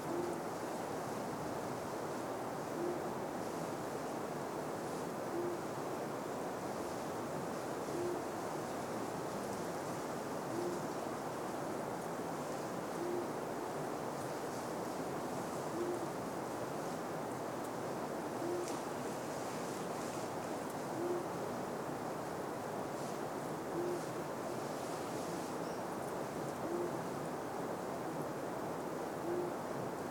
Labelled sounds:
Long-eared Owl (Asio otus)
- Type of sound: song